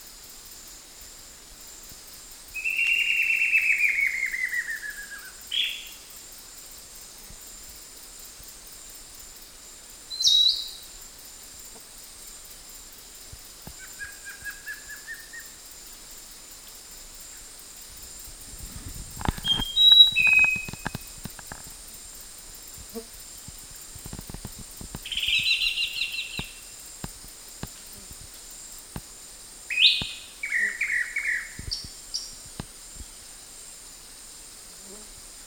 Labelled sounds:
Lawrence's Thrush (Turdus lawrencii)
- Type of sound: song